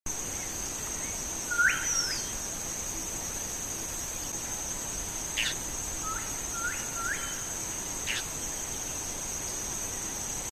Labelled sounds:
Pale-browed Tinamou (Crypturellus transfasciatus)
- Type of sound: song
- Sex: male
- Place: Los Ríos, Ecuador
- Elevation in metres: 30
- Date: 2014-04-15 07:00